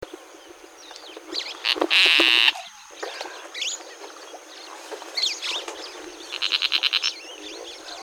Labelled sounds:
White-bellied Spinetail (Mazaria propinqua)
- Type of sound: call, song
- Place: Ilha Marchantaria, south of Manaus, Brazil
- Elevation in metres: 10
- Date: 2012-03-31 07:30